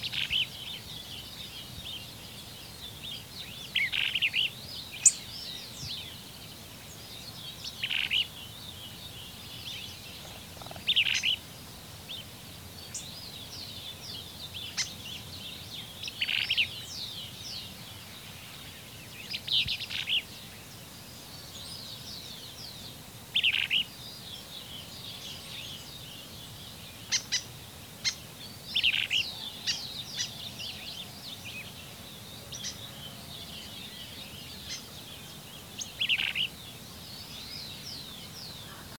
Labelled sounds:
Small-billed Elaenia (Elaenia parvirostris)
- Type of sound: dawn song